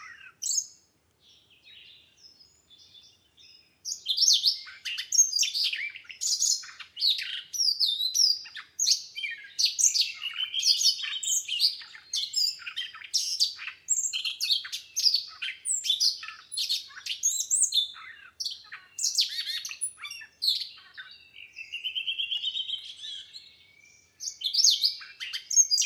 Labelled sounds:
Siberian Rubythroat (Calliope calliope)
- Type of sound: song